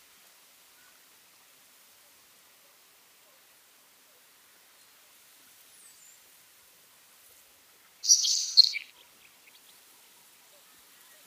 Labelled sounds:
Nelson's Sparrow (Ammospiza nelsoni)
- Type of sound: song